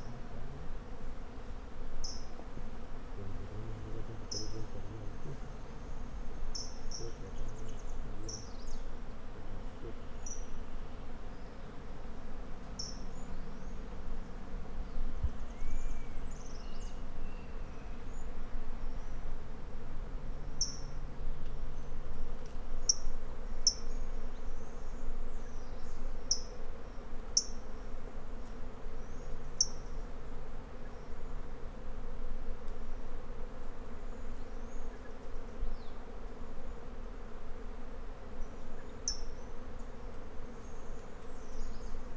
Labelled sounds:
Flavescent Warbler (Myiothlypis flaveola)